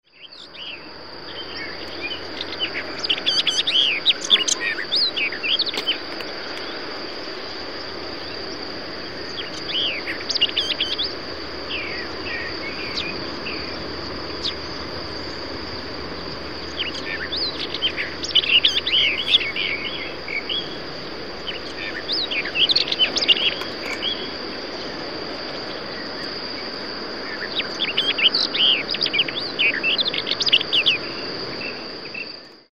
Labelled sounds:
Barred Warbler (Curruca nisoria)
- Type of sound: song
- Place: Inárcs, Dabasi, Pest County, Hungary
- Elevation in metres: 100
- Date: 2015-05-20 17:15
- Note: Bird singing from a group of trees in a meadow